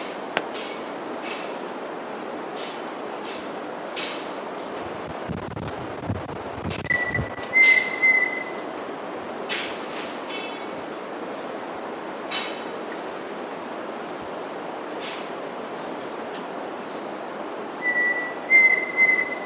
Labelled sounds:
White-bellied Antpitta (Grallaria hypoleuca)